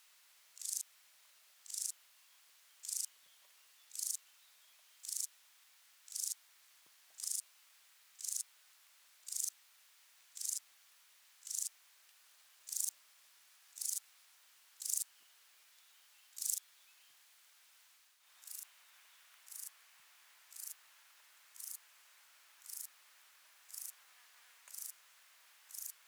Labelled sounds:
Common Straw Grasshopper (Euchorthippus declivus)
- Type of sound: calling song